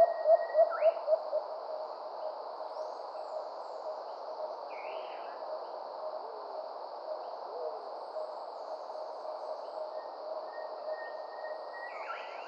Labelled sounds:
White-eared Brown Dove (Phapitreron leucotis)
- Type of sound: song